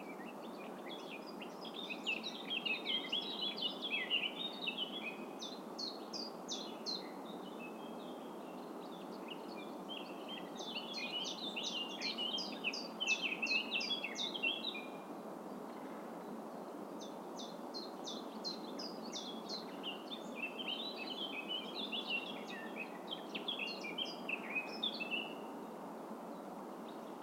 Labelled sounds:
Eurasian Blackcap (Sylvia atricapilla)
- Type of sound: song